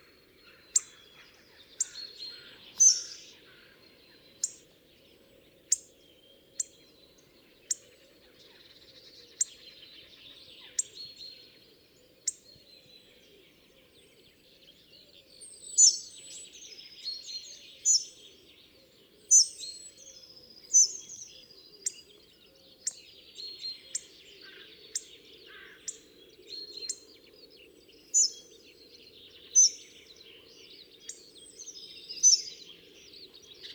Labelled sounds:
Hawfinch (Coccothraustes coccothraustes)